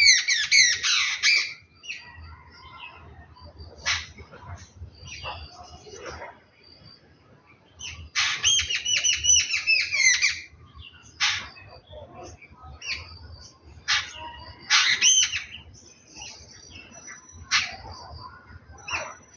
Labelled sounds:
Jungle Babbler (Argya striata)